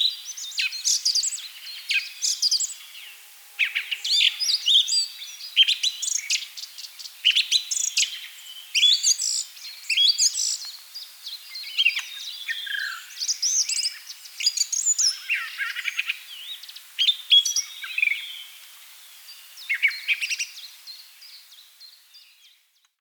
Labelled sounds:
Song Thrush (Turdus philomelos)
- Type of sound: song